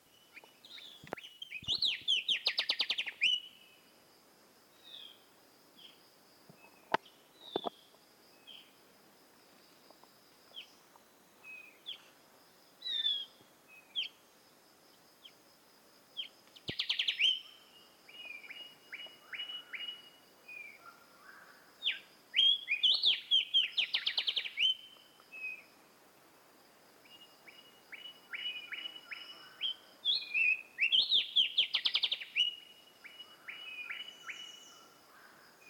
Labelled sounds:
Crested White-eye (Heleia dohertyi)
- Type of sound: song
- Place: Waigete, Kabupaten Sikka, Nusa Tenggara Timur, Indonesia
- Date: 1998-09-10